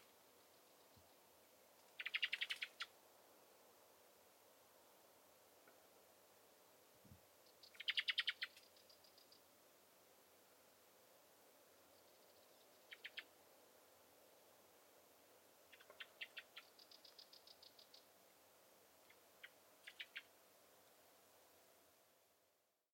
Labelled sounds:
Song Thrush (Turdus philomelos)